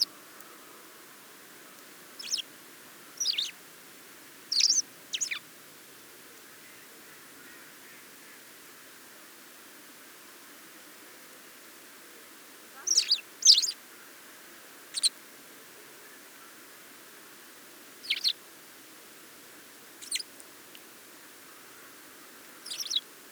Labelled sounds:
White Wagtail (Motacilla alba)